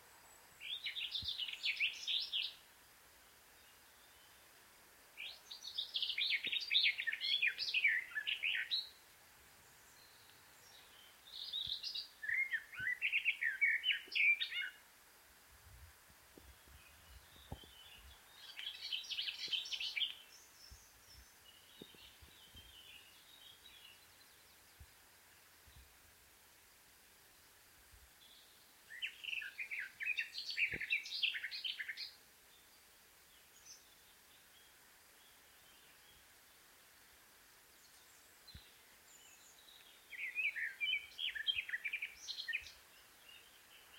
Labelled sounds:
Garden Warbler (Sylvia borin)
- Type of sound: song